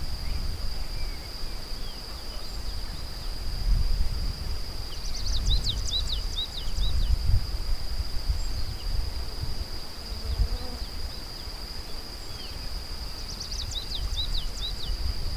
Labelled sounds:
Stripe-tailed Yellow Finch (Sicalis citrina)